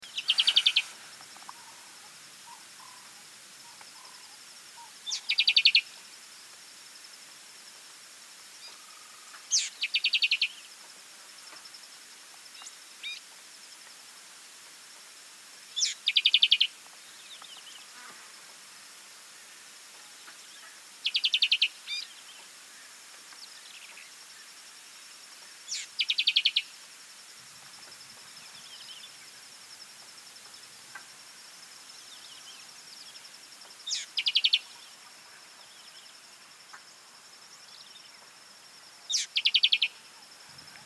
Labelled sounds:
Rattling Cisticola (Cisticola chiniana)
- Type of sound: song
- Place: Road past Engikaret, Monduli, Arusha Region, Tanzania
- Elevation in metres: 1400
- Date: 2017-11-12 09:53
- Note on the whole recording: Same bird as XC449332